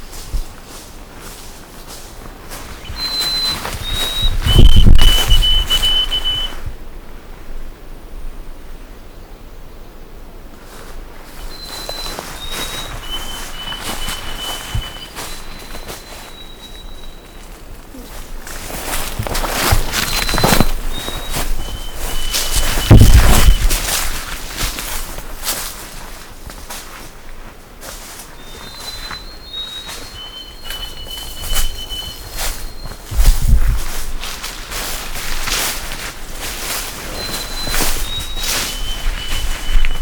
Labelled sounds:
White-throated Sparrow (Zonotrichia albicollis)
- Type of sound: song